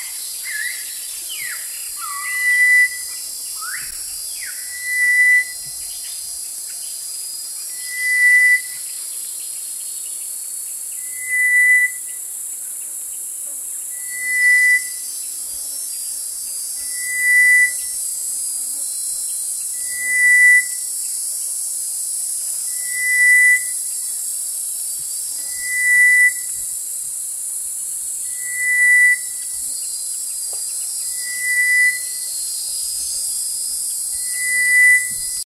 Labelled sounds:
Hook-billed Vanga (Vanga curvirostris)
- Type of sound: call